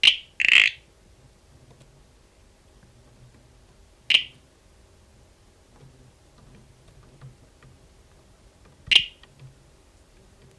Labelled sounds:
Variable Reed Frog (Hyperolius concolor)